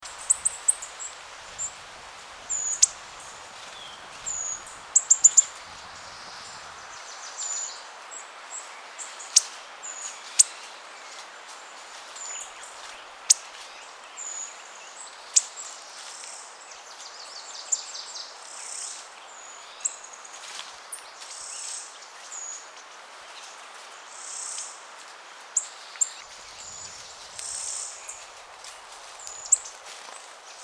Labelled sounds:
Red-headed Tanager (Piranga erythrocephala)
- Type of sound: call
- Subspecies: candida
- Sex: male
- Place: Reserva de la Chara Pinta (Tufted Jay Preserve), Sinaloa, Mexico
- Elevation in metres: 2200
- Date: 2015-04-12 11:52